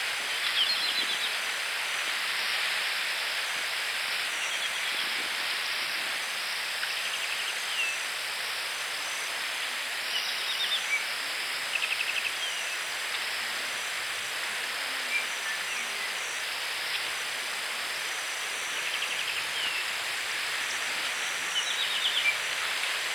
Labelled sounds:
Scarlet-headed Blackbird (Amblyramphus holosericeus)